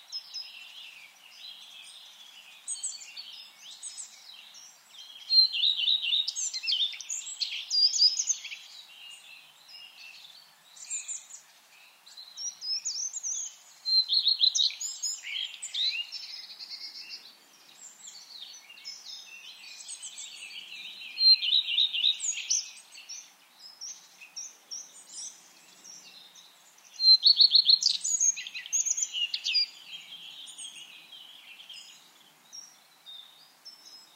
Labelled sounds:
Common Redstart (Phoenicurus phoenicurus)
- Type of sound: song